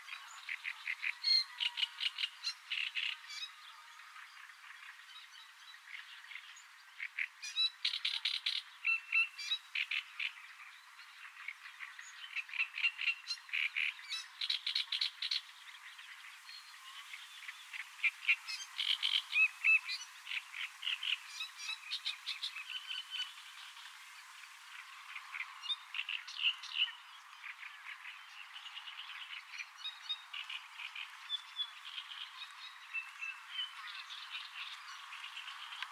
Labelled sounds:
Great Reed Warbler (Acrocephalus arundinaceus)
- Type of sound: song
- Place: Krynica Morska (near Nowa Karczma), Nowy Dwór Gdański County, Pomeranian Voivodeship, Poland
- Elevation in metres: 10
- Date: 2019-06-07 14:30